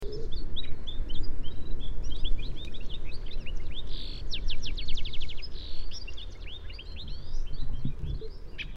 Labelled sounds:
Yemen Linnet (Linaria yemenensis)
- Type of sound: song
- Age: adult
- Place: Abha, Aseer Province, Saudi Arabia
- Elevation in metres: 2500
- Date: 2022-08-21 09:30